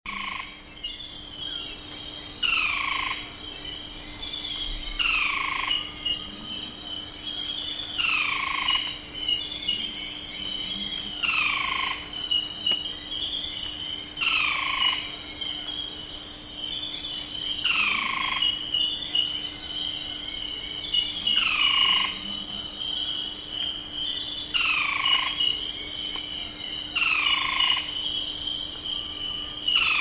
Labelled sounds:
Buff-throated Foliage-gleaner (Automolus ochrolaemus)
- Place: PNN Chiribiquete, cunaré- Amú, Colombia
- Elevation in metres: 350
- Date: 2001-01-02